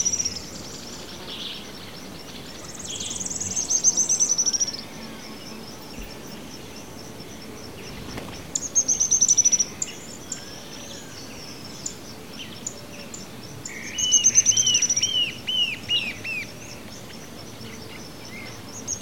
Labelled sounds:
Narrow-billed Woodcreeper (Lepidocolaptes angustirostris)
- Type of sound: song